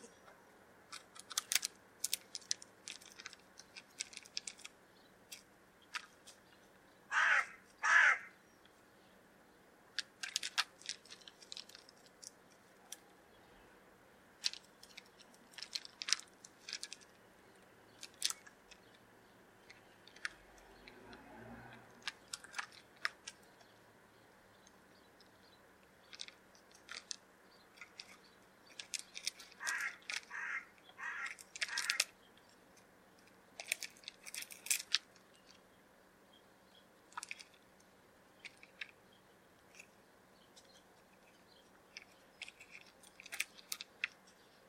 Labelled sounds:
Hooded Crow (Corvus cornix)